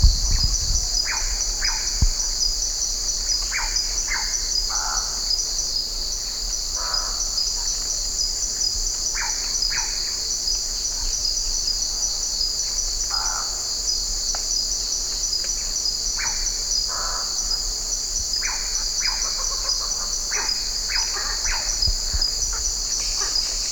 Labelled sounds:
Mees's Nightjar (Caprimulgus meesi)
- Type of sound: song
- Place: Kisol, Flores, Indonesia
- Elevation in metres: 150
- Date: 1997-08-13 20:00